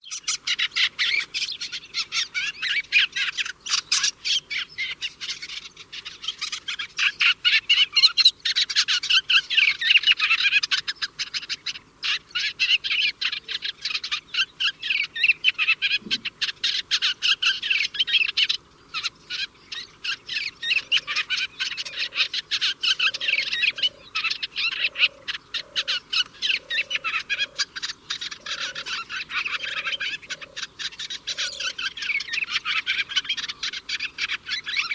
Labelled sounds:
Eastern Olivaceous Warbler (Iduna pallida)
- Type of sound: song
- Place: Abu Simbel, Egypt
- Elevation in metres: 180
- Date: 2010-05-12 07:00